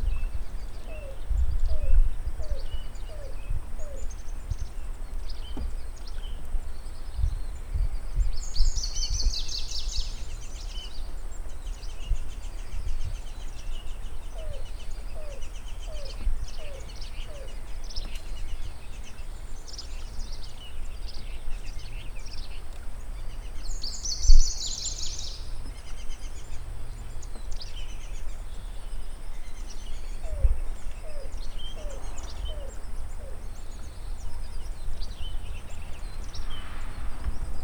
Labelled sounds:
Yellow-billed Cuckoo (Coccyzus americanus)
- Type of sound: call